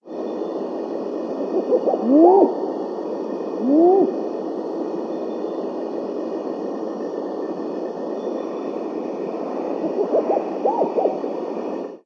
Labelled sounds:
Black-banded Owl (Strix huhula)
- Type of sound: song
- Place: Manu Amazonia Lodge, Cuzco, Peru
- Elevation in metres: 200
- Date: 2009-07-21 20:00
- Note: ID certainty 100%. (Archiv. tape 542 side A track 164 seq. A)